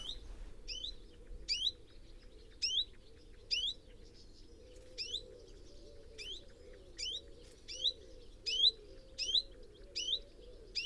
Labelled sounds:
Common Chiffchaff (Phylloscopus collybita)
- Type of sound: call
- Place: Ryedale District (near Helperthorpe), North Yorkshire, England, United Kingdom
- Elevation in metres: 80
- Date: 2016-07-19 05:36